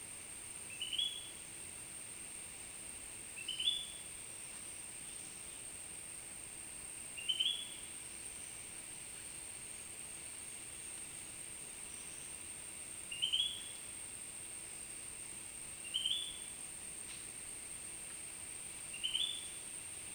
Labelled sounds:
Spectacled Bulbul (Ixodia erythropthalmos)
- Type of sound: song
- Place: Bukit Batu Wildlife Reserve, Indonesia
- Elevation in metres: 22
- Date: 2011-10-16 09:28